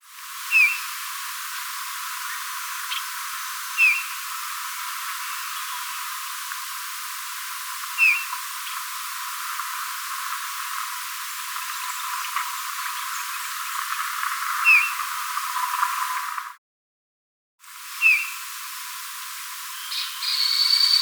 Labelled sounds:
Golden-rumped Euphonia (Chlorophonia cyanocephala)
- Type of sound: call, song
- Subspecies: cyanocephala
- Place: Serra dos Cocais, Valinhos, São Paulo, Brazil
- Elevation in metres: 800
- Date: 2020-07-05 10:30